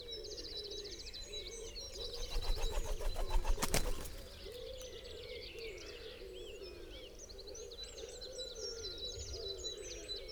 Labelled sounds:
Common Wood Pigeon (Columba palumbus)
- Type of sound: wing beats
- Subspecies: palumbus
- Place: Great Britain (near Helperthorpe), North Yorkshire, England, United Kingdom
- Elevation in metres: 80
- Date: 2019-03-25 05:58
- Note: Wood pigeon wing beats ... lavalier mics clipped to bush ... background noise